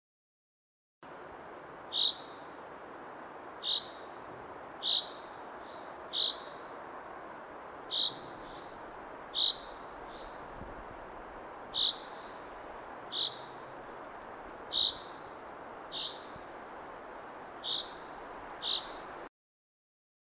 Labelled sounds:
Common Chaffinch (Fringilla coelebs)
- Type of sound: call
- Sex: male
- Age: adult
- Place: Poznań, Poznań, Wielkopolskie, Poland
- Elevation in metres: 90
- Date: 2021-04-07 18:30